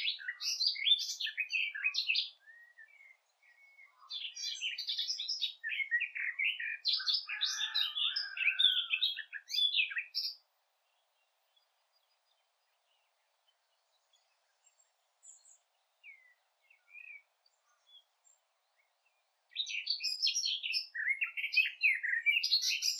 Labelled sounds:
Garden Warbler (Sylvia borin)
- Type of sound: song